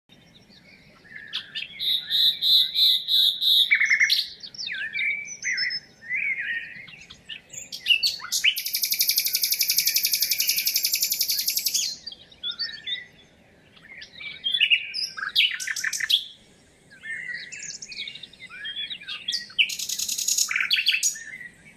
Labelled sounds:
Common Nightingale (Luscinia megarhynchos)
- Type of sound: song
- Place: Oder-Spree (near Spreenhagen), Brandenburg, Germany
- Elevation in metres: 40
- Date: 2019-04-21 05:04